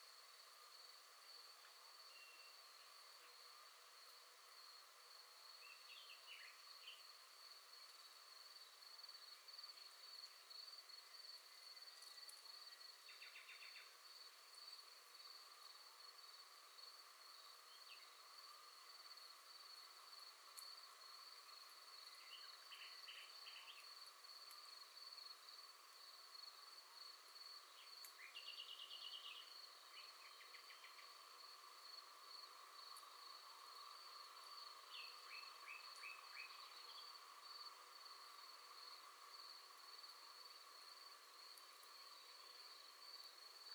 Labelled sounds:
Common Nightingale (Luscinia megarhynchos)